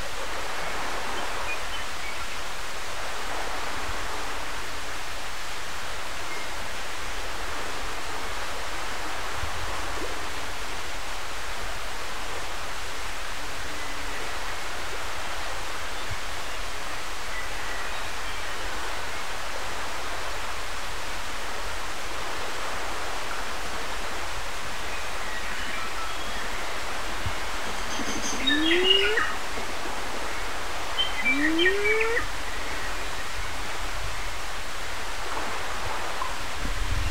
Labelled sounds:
New Zealand Pigeon (Hemiphaga novaeseelandiae)
- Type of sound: call